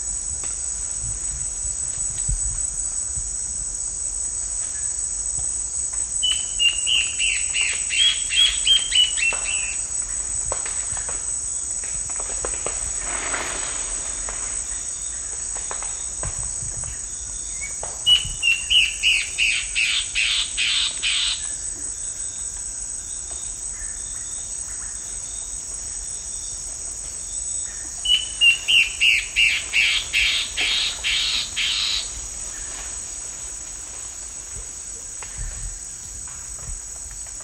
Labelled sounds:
Peruvian Warbling Antbird (Hypocnemis peruviana)
- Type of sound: song